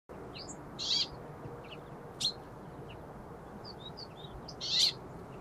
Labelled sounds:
Brambling (Fringilla montifringilla)
- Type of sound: call
- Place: Dahme-Spreewald (near Heidesee), Brandenburg, Germany
- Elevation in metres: 40
- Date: 2018-09-28 07:49